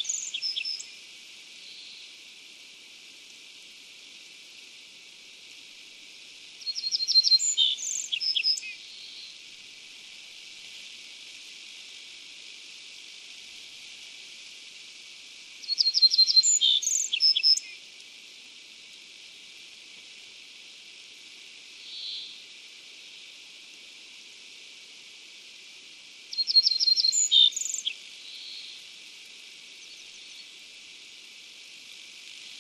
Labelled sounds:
Little Bunting (Emberiza pusilla)
- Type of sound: song